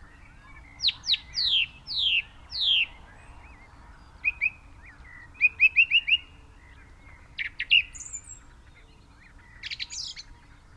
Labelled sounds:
Song Thrush (Turdus philomelos)
- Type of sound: song